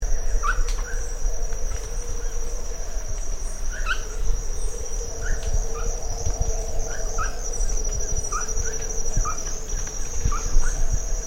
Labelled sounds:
Crested Oropendola (Psarocolius decumanus)
- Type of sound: flight call
- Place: Tocantins, Brazil
- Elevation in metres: 140
- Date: 2009-04-20 09:30